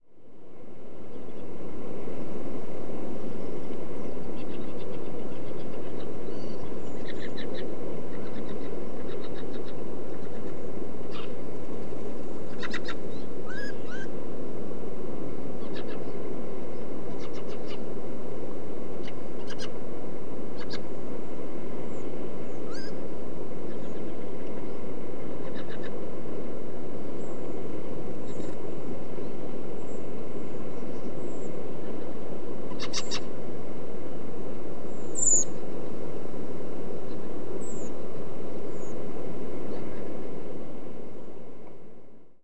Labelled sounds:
Fieldfare (Turdus pilaris)
- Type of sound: flight call
- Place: Landsort, Nynäshamn Municipality, Stockholms län, Sweden
- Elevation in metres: 10
- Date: 2022-10-31 07:30